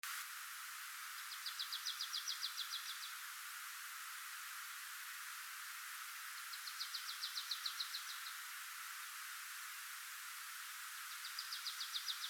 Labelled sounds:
Marsh Tit (Poecile palustris)
- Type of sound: song
- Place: augsburg-siebentischwald-ehem. behringer hof, Germany
- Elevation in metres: 500
- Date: 2017-03-27 14:00
- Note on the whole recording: in mixed forest -sound was trapped ..habi: behWESatMOOS-SITTA1